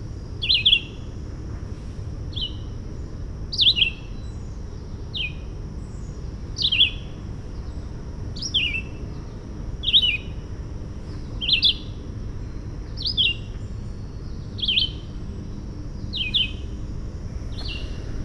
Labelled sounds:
Red-eyed Vireo (Vireo olivaceus)
- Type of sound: song